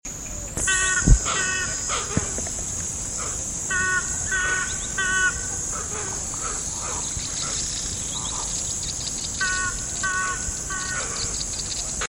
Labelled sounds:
Sharp-tailed Ibis (Cercibis oxycerca)
- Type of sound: flight call
- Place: Rio Mateyure, 14 km W and 15 km S Mantecal, Apure, Venezuela
- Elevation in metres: 90
- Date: 1984-12-10 16:30
- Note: Mosaic of savanna and gallery forest